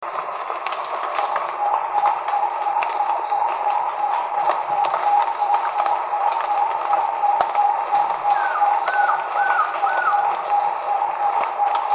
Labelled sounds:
Spot-winged Wood Quail (Odontophorus capueira)
- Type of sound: song
- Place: São Miguel Arcanjo, São Paulo, Brazil
- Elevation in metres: 800
- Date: 2016-10-07 05:30
- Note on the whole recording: FCF2021 - Fonoteca Casa da Floresta